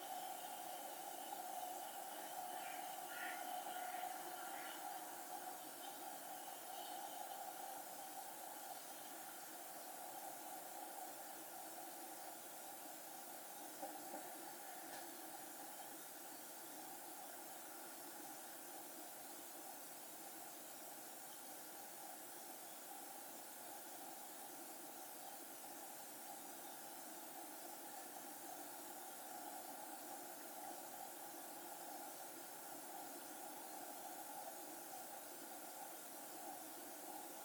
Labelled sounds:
Mallard (Anas platyrhynchos)
- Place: Bobingen / Schwettinger -in Bayern, Germany
- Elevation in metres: 516
- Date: 2021-12-26